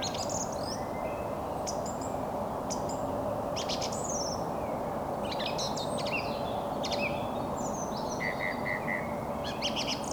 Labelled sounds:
Song Thrush (Turdus philomelos)
- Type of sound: song